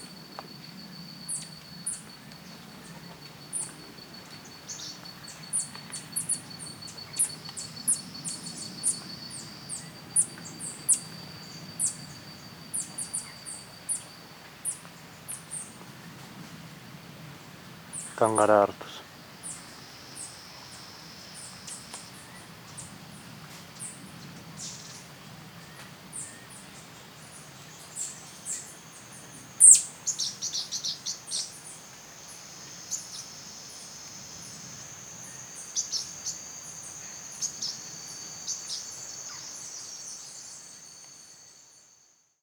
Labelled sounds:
Golden Tanager (Tangara arthus)
- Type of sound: song